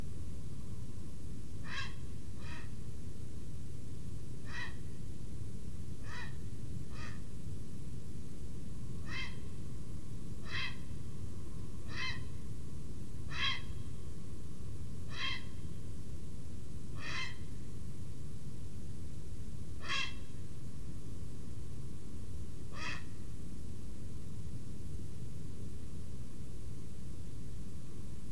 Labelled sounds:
Grey Heron (Ardea cinerea)
- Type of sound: flight call, nocturnal flight call
- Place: Great Britain (near Hunmanby), North Yorkshire, England, United Kingdom
- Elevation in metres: 60
- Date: 2022-09-09 04:00